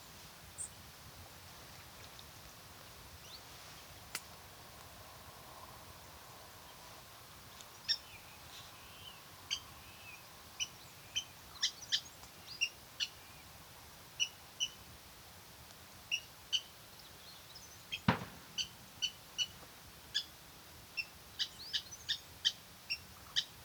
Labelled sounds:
Water Rail (Rallus aquaticus)
- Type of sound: call